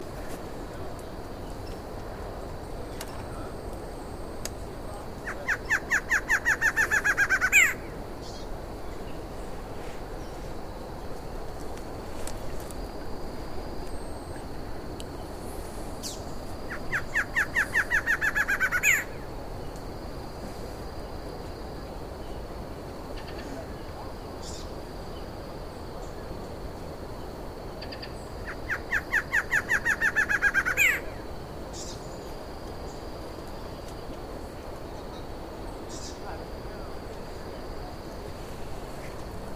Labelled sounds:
Barred Antshrike (Thamnophilus doliatus)
- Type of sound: song
- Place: Iguazú, Misiones Province, Argentina
- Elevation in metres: 180
- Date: 2012-07-01 13:30